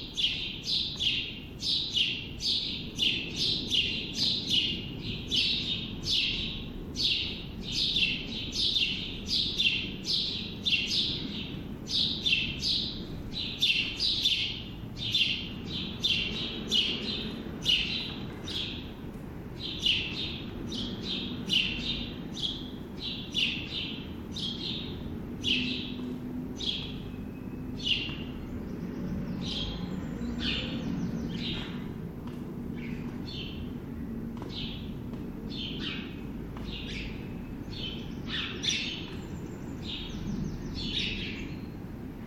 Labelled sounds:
House Sparrow (Passer domesticus)